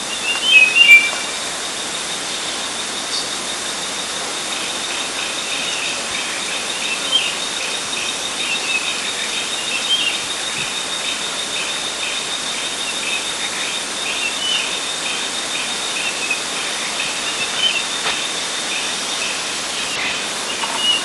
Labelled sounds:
White-starred Robin (Pogonocichla stellata)
- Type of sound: song
- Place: Nyumbanitu, Udzungwa Mts, Iringa Region, Tanzania
- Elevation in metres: 1720
- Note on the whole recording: Two birds in a duet. Also a tinkerbird in the background. A continuing of XC77484